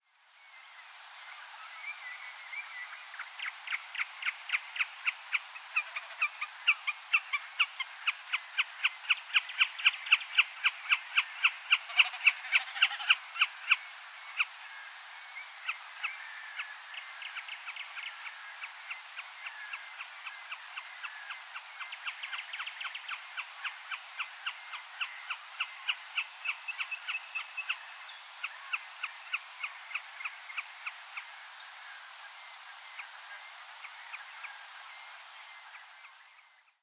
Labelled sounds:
Common Snipe (Gallinago gallinago)
- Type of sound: flight call
- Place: Sandemar, Sweden
- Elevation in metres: 10
- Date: 2020-06-01 23:30